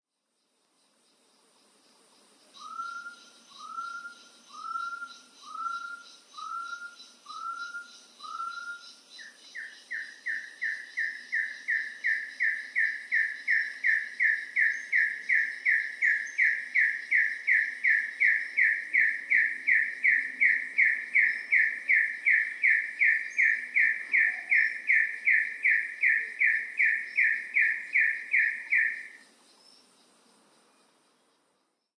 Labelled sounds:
Malayan Partridge (Arborophila campbelli)
- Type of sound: call
- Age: adult
- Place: Fraser's Hill (Mager), Pahang, Malaysia
- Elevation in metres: 1300
- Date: 2023-09-14 11:00